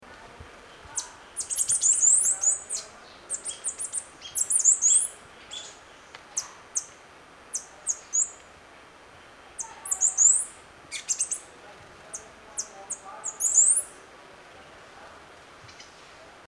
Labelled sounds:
Brown Tanager (Orchesticus abeillei)
- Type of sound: song
- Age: adult
- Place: São José dos Campos, São Paulo, Brazil
- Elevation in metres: 1400
- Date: 2020-05-30 07:00